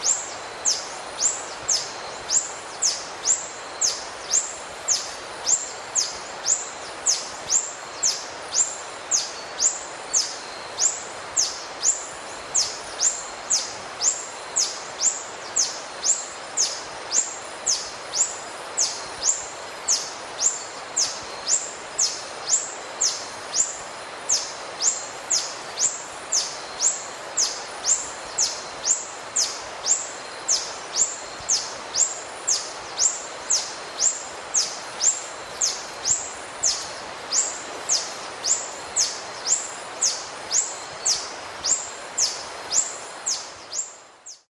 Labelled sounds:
Yellow-throated Bush Tanager (Chlorospingus flavigularis)
- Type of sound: song